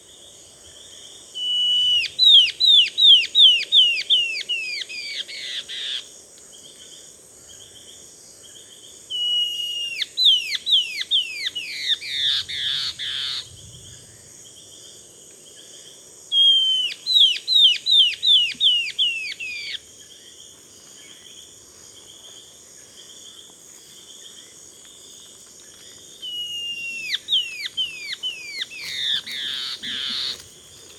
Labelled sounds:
White-breasted Antbird (Rhegmatorhina hoffmannsi)
- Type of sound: song
- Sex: male
- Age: adult
- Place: Machadinho d'Oeste, Rondônia, Brazil
- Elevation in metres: 120
- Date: 2023-09-22 15:30